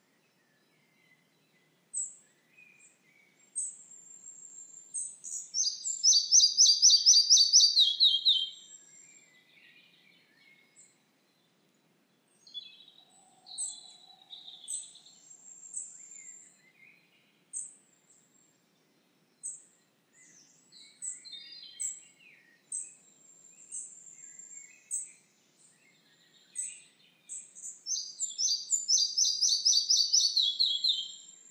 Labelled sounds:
Red-breasted Flycatcher (Ficedula parva)
- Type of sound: song